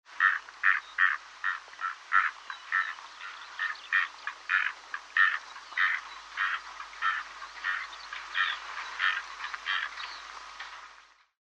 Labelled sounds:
Blue Korhaan (Eupodotis caerulescens)
- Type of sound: call
- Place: Memel area, Free State, South Africa
- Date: 2014-10-25 08:00